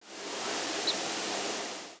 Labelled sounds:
Ortolan Bunting (Emberiza hortulana)
- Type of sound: nocturnal flight call
- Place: Cordes-sur-Ciel, Tarn, Occitanie, France
- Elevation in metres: 280
- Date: 2021-09-22 02:40
- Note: High-pass filtered (1000Hz, 6dB). sd702 + clippy em272 + 30 cm parabola